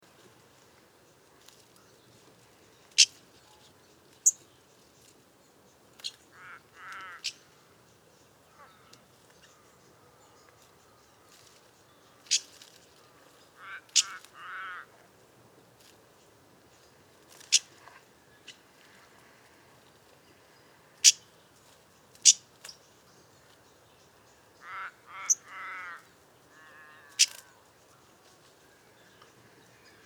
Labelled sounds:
Brown Thornbill (Acanthiza pusilla)
- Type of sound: call
- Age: adult
- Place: Bakers Beach, Tasmania, Australia
- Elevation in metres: 10
- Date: 2020-06-29 09:30